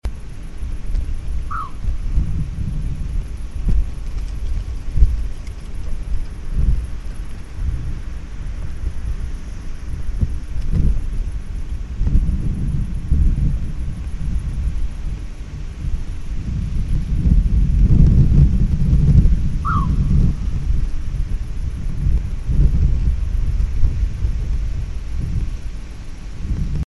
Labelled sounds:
Eurasian Bittern (Botaurus stellaris)
- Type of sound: nocturnal flight call
- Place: Nationalparkzentrum Wattenmeer (near Cuxhaven), Niedersachsen, Germany
- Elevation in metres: 10
- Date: 2023-09-28 02:00